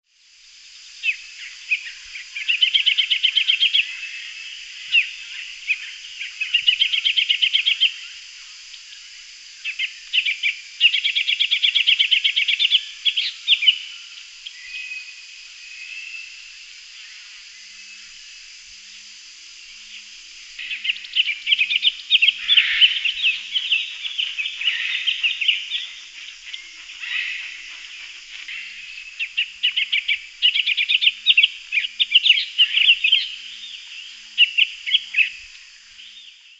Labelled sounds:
Rufous-bellied Triller (Lalage aurea)
- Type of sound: song
- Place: Foli, Halmahera, Indonesia
- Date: 2007-10-04